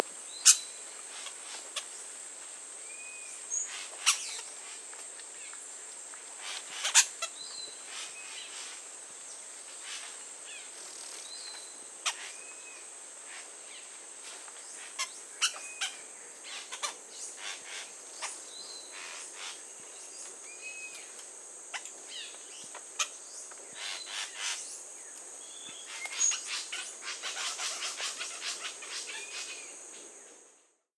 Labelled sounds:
Red-throated Ant Tanager (Habia fuscicauda)
- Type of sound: call
- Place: Old Gamboa Road, Panama Province, Panama
- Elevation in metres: 90
- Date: 2019-01-24 16:30